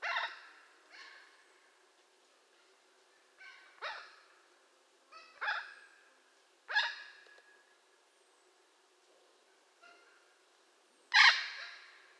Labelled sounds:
Thick-billed Parrot (Rhynchopsitta pachyrhyncha)
- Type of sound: call